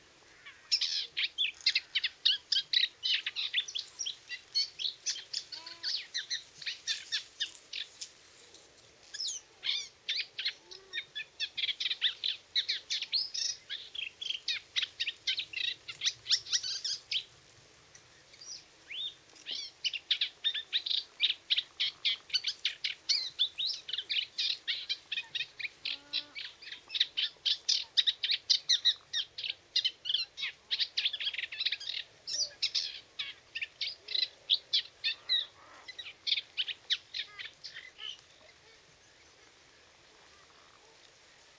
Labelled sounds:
Moustached Warbler (Acrocephalus melanopogon)
- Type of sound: song
- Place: D779, Étang de Charnier, Étang de Crey, Camargue, France
- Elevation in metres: 0
- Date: 2022-02-12 15:00